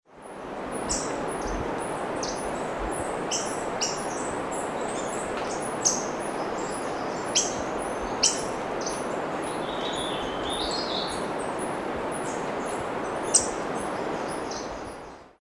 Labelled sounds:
Montane Foliage-gleaner (Anabacerthia striaticollis)
- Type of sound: call
- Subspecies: montana
- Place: Napo: 'Cabañas San Isidro', 1-2 km SW Cosanga, Ecuador
- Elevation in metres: 2000